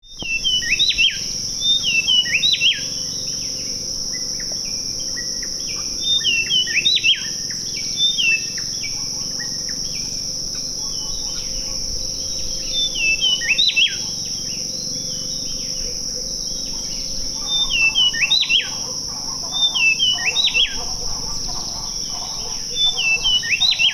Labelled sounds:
Spot-breasted Wren (Pheugopedius maculipectus)
- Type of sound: song
- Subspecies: petersi
- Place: Parque Eco-Arqueológico Los Naranjos, Santa Cruz de Yojoa, Cortés, Honduras
- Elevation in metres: 650
- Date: 2016-08-23 07:30
- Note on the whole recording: Two birds counter-singing